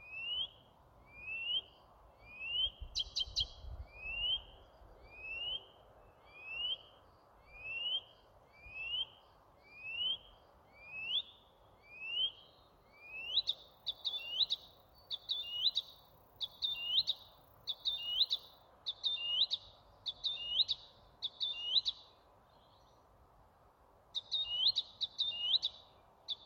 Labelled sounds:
Blyth's Reed Warbler (Acrocephalus dumetorum)
- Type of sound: song